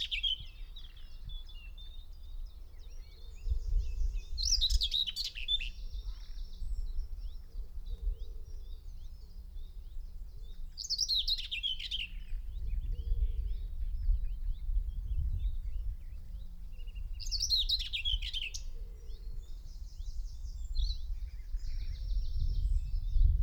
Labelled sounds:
Common Whitethroat (Curruca communis)